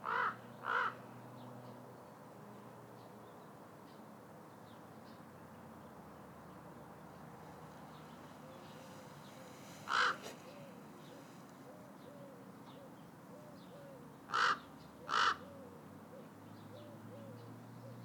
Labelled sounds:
Northern Raven (Corvus corax)